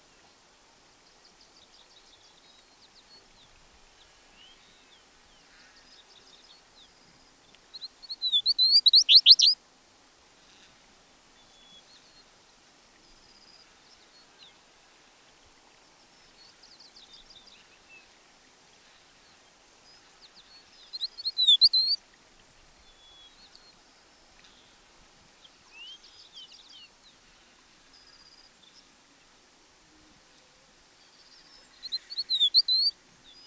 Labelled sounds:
Smith's Longspur (Calcarius pictus)
- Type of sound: song